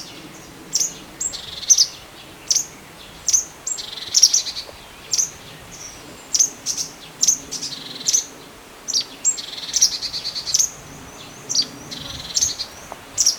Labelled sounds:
White Wagtail (Motacilla alba)
- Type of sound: alarm call